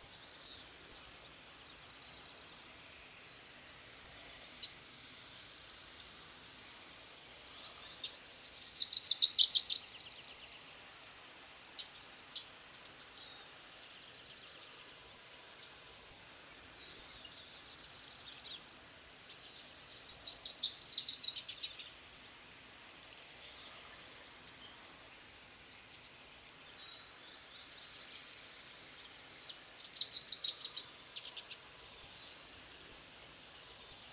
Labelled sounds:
Wilson's Warbler (Cardellina pusilla)